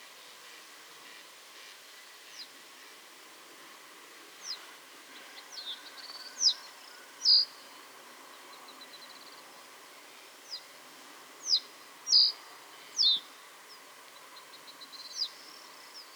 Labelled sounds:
Common Reed Bunting (Emberiza schoeniclus)
- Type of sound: song